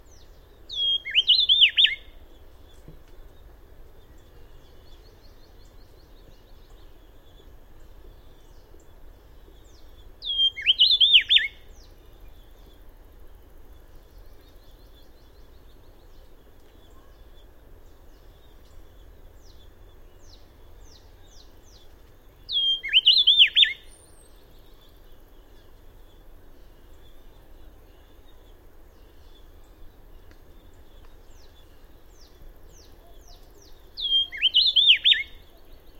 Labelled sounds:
Spot-breasted Wren (Pheugopedius maculipectus)
- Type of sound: song
- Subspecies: canobrunneus
- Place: Mecayapan, Mecayapan, Veracruz, Mexico
- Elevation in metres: 320
- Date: 2017-06-26 09:00